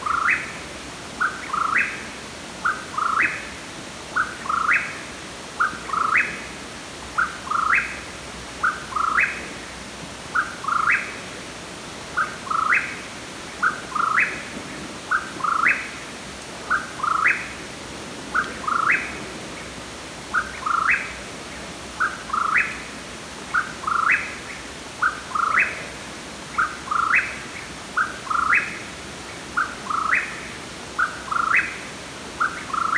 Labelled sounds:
Mexican Whip-poor-will (Antrostomus arizonae)
- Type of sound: song